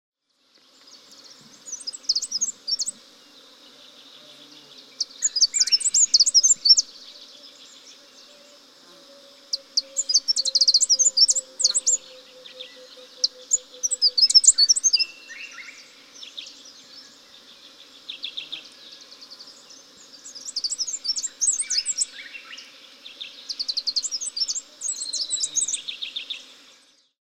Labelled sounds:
Purple-banded Sunbird (Cinnyris bifasciatus)
- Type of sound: song
- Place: Kasanka National Park, Northern Province, Zambia
- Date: 2016-09-22 07:30